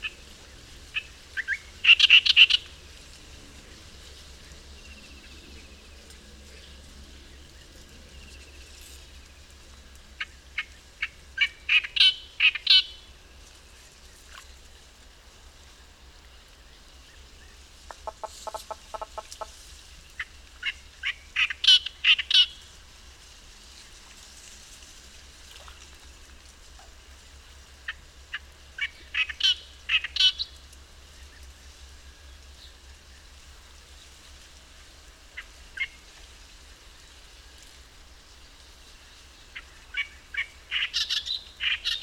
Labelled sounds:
Clamorous Reed Warbler (Acrocephalus stentoreus)
- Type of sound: song